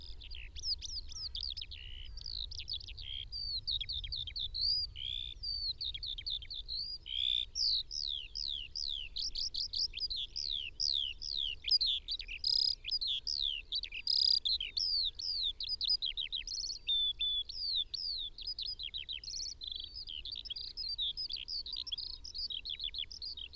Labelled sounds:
Eurasian Skylark (Alauda arvensis)
- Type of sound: song
- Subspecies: arvensis
- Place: Ryedale District (near West Lutton), North Yorkshire, England, United Kingdom
- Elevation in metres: 120
- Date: 2023-06-28 07:27